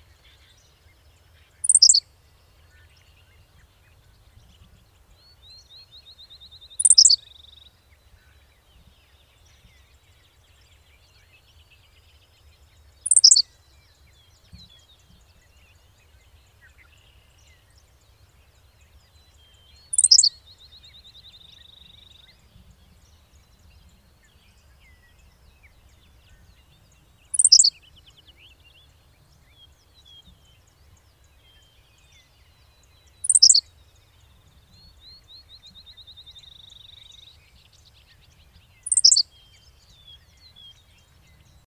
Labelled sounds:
Henslow's Sparrow (Centronyx henslowii)
- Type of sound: song